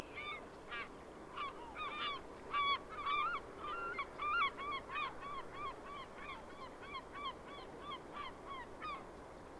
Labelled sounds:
European Herring Gull (Larus argentatus)
- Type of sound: call
- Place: Bernissart, Hainaut, Wallonie, Belgium
- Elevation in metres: 20
- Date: 2021-01-03 15:30
- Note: Call from Gulls at night rest area. Telinga Pro 5 + Mixpre 3. +6dB, HP filter 750Hz, -6db. The birds are at roughly 300mt + traffic noise